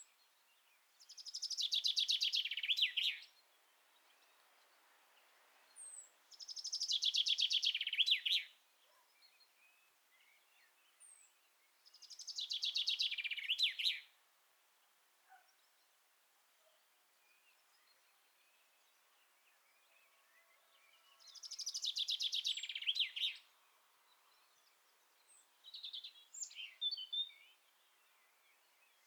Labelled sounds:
Common Chaffinch (Fringilla coelebs)
- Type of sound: song